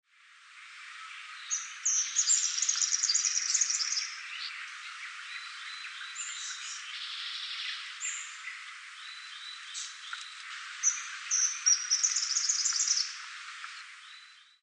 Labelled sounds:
Eastern Double-collared Sunbird (Cinnyris mediocris)
- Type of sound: song
- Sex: male
- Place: Gatwamba Forest, Kenya
- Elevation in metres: 2300
- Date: 2015-11-02 12:00